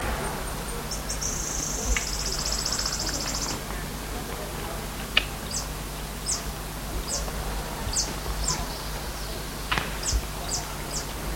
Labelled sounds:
Gansu Leaf Warbler (Phylloscopus kansuensis)
- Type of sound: song
- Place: Qinghai; one hour from Xining, China
- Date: 2005-06-22
- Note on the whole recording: Previously published on AVoCet as AV5417. Certainty: 100%. ID determined by: not specifically indicated; recordist normally sees birds recorded and indicates if any question; very like recordings by P. Round. GPS: GeoHack